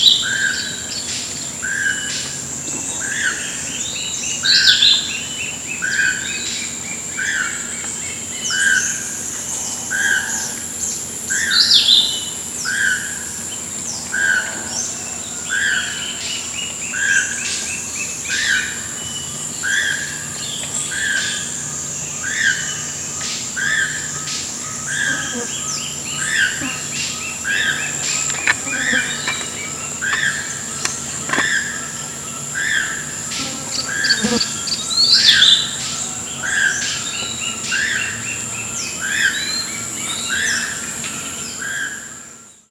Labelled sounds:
Choco Toucan (Ramphastos brevis)
- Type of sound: song